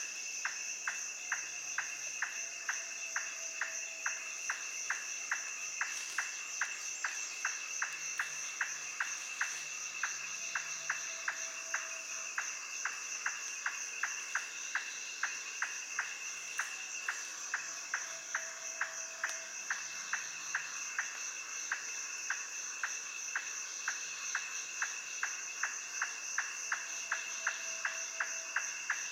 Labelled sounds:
Western Nicator (Nicator chloris)
- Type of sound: call
- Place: Ankasa, Ghana
- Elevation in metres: 70
- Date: 2023-01-04 07:00